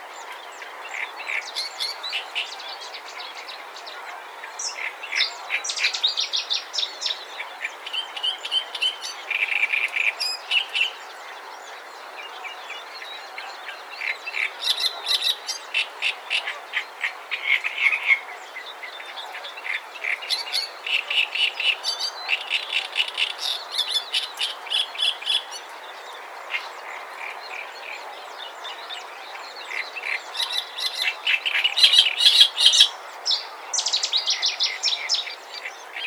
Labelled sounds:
Great Reed Warbler (Acrocephalus arundinaceus)
- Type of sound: song